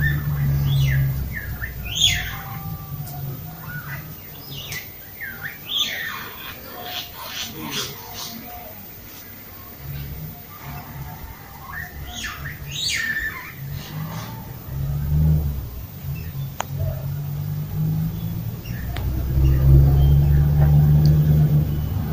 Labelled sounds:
Satin Bowerbird (Ptilonorhynchus violaceus)
- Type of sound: song